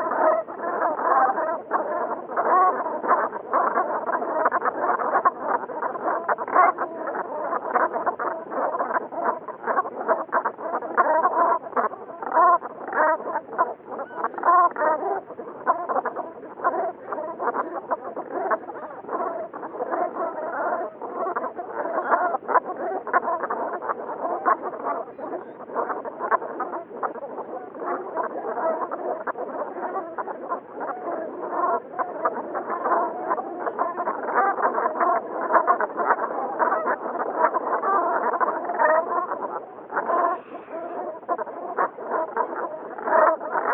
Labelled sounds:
Brant Goose (Branta bernicla)